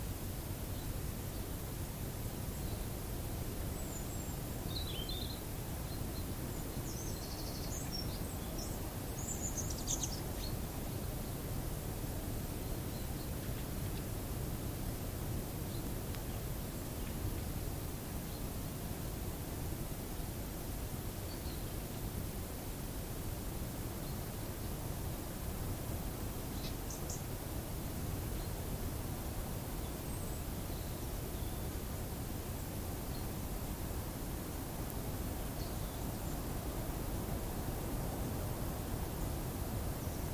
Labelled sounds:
Eurasian Reed Warbler (Acrocephalus scirpaceus)
- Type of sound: call